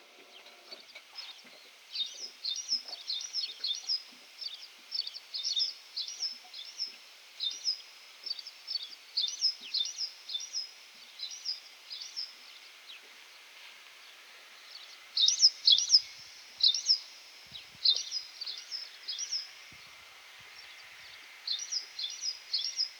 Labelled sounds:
Spanish Sparrow (Passer hispaniolensis)
- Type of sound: song
- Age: adult
- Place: Wulumuqi Shi, Xinjiang Weiwuerzizhiqu, China
- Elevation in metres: 1800
- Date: 2023-07-29 8:46